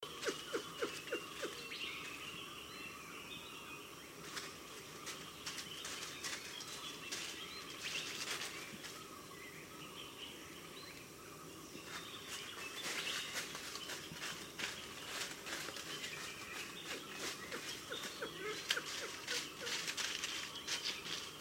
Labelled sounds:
Silver Pheasant (Lophura nycthemera)
- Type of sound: call
- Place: Khao Yai National Park, Thailand
- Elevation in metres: 700
- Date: 2015-02-12 07:00